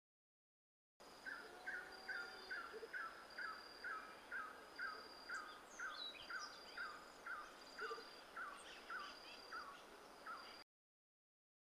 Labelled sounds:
Chestnut Wood Quail (Odontophorus hyperythrus)
- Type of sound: song
- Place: Filandia, Quindío, Colombia
- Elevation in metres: 1800
- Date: 2020-02-22 07:00